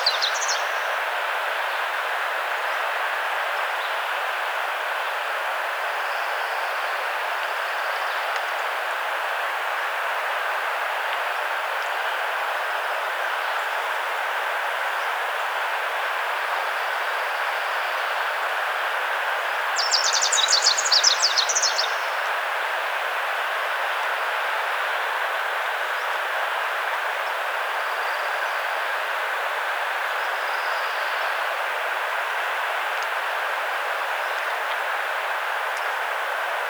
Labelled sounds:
Rufous-crowned Sparrow (Aimophila ruficeps)
- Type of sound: song